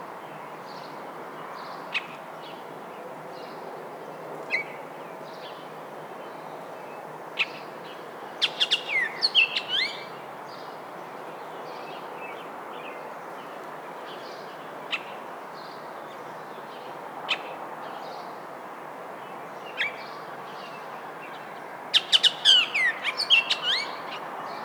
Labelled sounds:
Bullock's Oriole (Icterus bullockii)